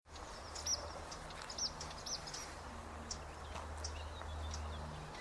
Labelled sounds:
Eurasian Blackcap (Sylvia atricapilla)
- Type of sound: song
- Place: Genneper Parken, Eindhoven, Noord-Brabant, Netherlands
- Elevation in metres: 20
- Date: 2019-04-19 09:37